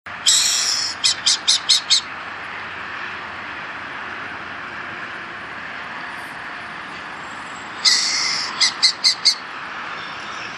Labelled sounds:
Burrowing Owl (Athene cunicularia)
- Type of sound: alarm call, song
- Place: Goiânia, Goiás, Fazenda Lageado, Brazil
- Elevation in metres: 800
- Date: 2017-07-31 14:52